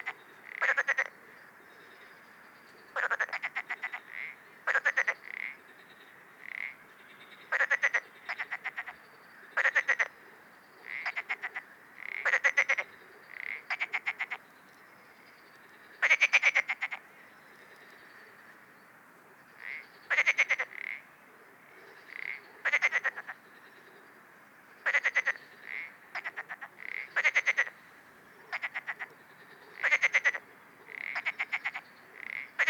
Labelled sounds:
Marsh Frog (Pelophylax ridibundus)
- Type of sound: advertisement call